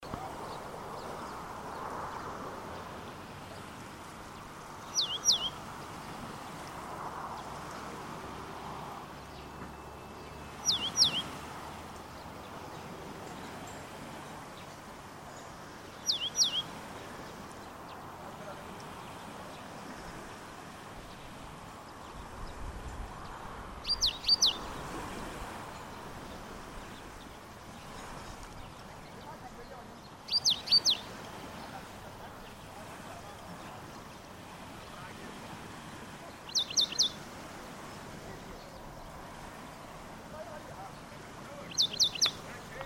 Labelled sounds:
African Pied Wagtail (Motacilla aguimp)
- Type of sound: song
- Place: Bujumbura, Buterere, Bujumbura Mairie, Burundi
- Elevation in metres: 800
- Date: 2013-04-15 07:00
- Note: Lake Tanganyika waves in background. Same individual as previous 2 recordings